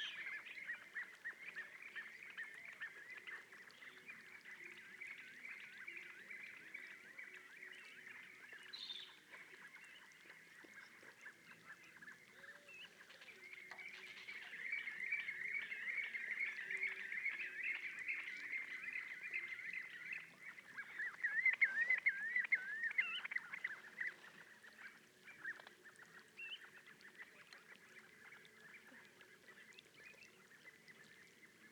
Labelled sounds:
Common Ringed Plover (Charadrius hiaticula)